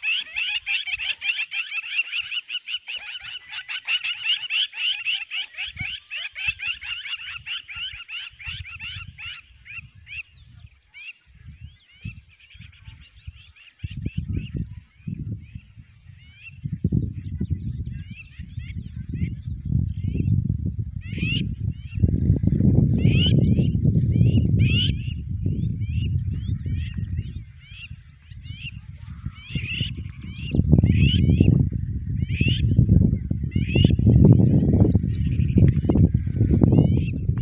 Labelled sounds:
Crowned Lapwing (Vanellus coronatus)